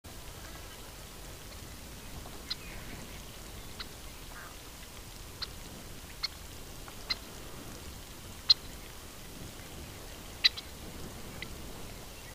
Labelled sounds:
Little Tern (Sternula albifrons)
- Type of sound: flight call
- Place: salinas de bonanza, sanlúcar de barrameda, cádiz, andalucía, Spain
- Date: 2016-06-18